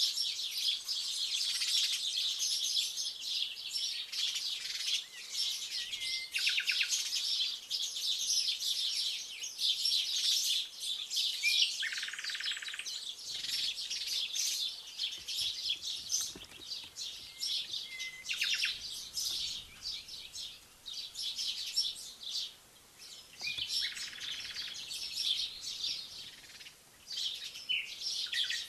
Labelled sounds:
House Sparrow (Passer domesticus)